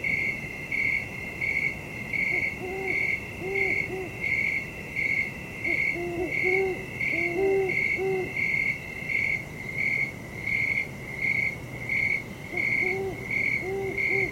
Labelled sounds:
Great Horned Owl (Bubo virginianus)
- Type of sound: call